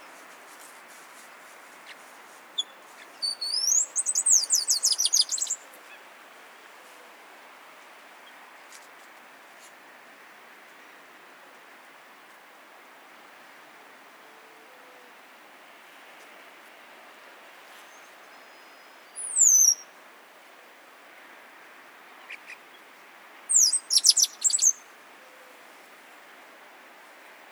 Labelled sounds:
Shiny Cowbird (Molothrus bonariensis)